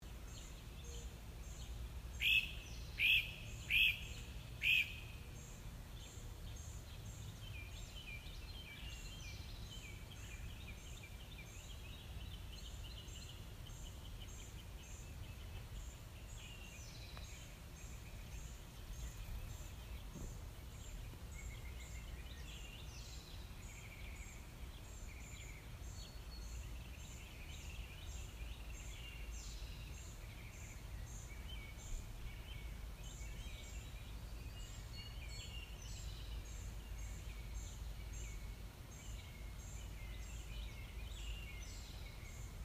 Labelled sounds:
Great Crested Flycatcher (Myiarchus crinitus)
- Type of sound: call
- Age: juvenile
- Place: Springfield (near West Springfield), Fairfax County, Virginia, United States
- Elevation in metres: 100
- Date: 2016-06-04 06:30
- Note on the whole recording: Foraging about 30' up in a tree along a the edge of a suburban woodland. Long pause between first calls at beginning of recording and last calls at end